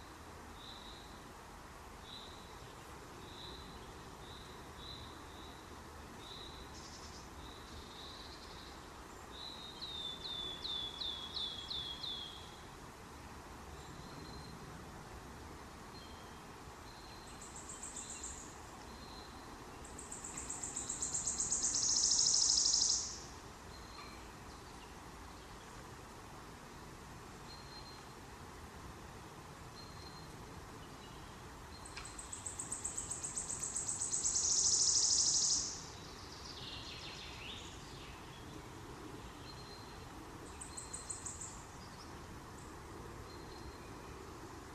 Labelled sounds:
Wood Warbler (Phylloscopus sibilatrix)